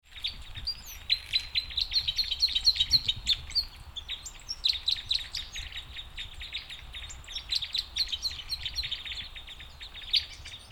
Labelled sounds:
Red Crossbill (Loxia curvirostra)
- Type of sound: flight call, song
- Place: Gmina Lipowiec Kościelny, mławski, mazowieckie, Poland
- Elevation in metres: 180
- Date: 2014-03-05 12:00